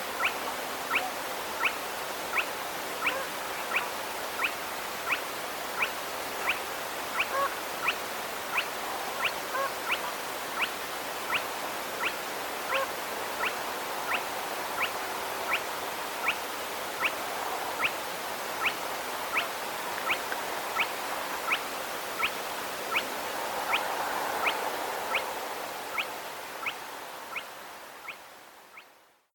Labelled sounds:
Spotted Crake (Porzana porzana)